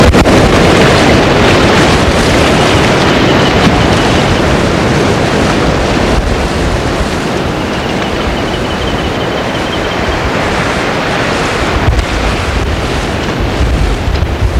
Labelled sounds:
Wandering Tattler (Tringa incana)
- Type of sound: song
- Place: islet near Enipein, Pohnpei, Federated States od Micronesia, Micronesia
- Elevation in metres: 0